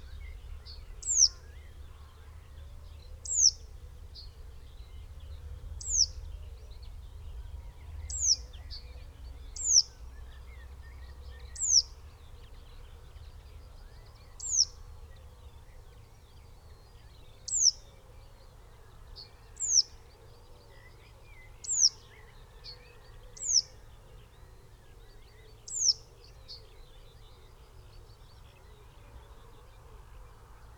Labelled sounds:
Western Yellow Wagtail (Motacilla flava)